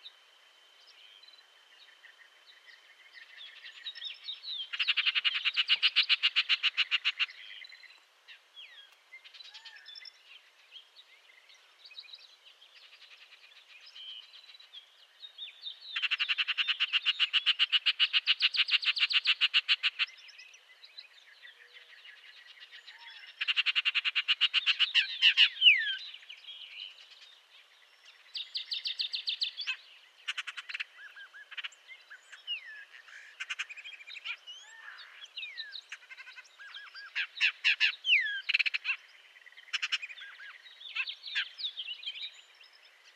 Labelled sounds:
Bullock's Oriole (Icterus bullockii)